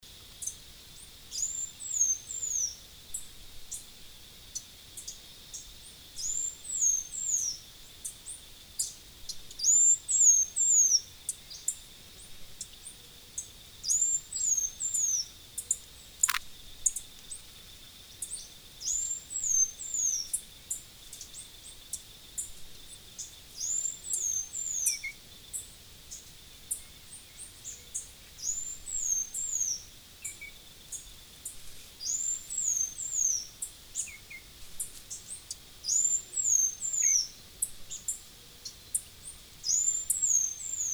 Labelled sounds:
Half-collared Sparrow (Arremon semitorquatus)
- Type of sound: call, song
- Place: Valença, Rio de Janeiro, Brazil
- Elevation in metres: 750
- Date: 2021-07-04 08:33